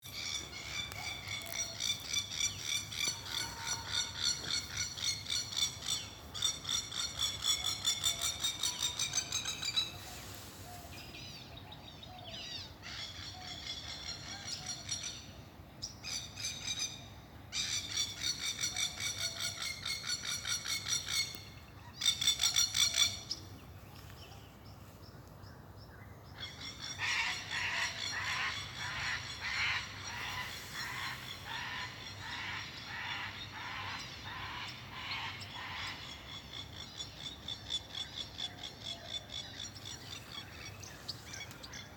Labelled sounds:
Masked Lapwing (Vanellus miles)
- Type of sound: alarm call
- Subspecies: miles
- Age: adult
- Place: Nightcliff, Darwin Municipality, Northern Territory, Australia
- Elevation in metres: 10
- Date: 2021-08-28 07:52
- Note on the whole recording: aggressive calls made while aerially tussling with a Sulphur-crested Cockatoo that had come into its area; lapwing presumed to be nesting, though nest not seen